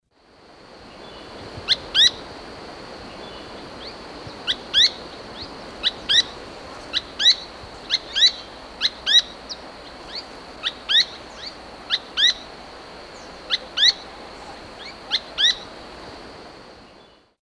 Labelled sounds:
Azara's Spinetail (Synallaxis azarae)
- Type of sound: duet
- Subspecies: media
- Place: Napo: 'Cabañas San Isidro', 1-2 km SW Cosanga, Ecuador
- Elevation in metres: 2000